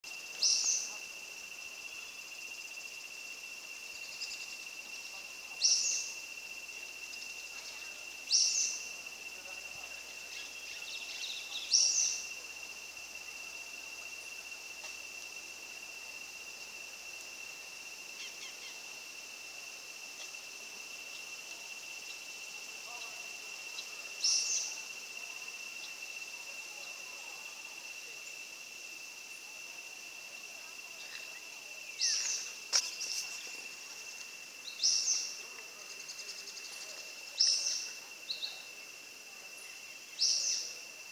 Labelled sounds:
Sulphur-bellied Flycatcher (Myiodynastes luteiventris)
- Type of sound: call
- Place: Parque Arqueológico Ruinas de Copán, Copán Ruinas, Copán, Honduras
- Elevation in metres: 600
- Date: 2015-04-04 16:00